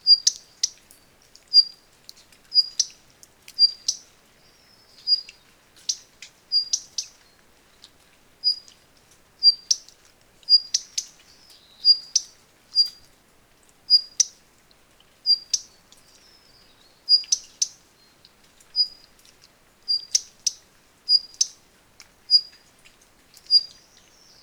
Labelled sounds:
Slaty-blue Flycatcher (Ficedula tricolor)
- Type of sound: call